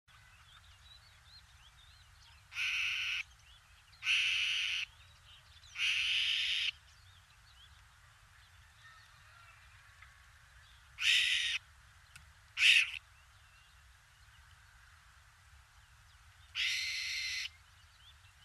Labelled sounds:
Black-winged Kite (Elanus caeruleus)
- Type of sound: call, flight call
- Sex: female, male
- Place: espartinas, sevilla, andalucía, Spain
- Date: 2017-03-14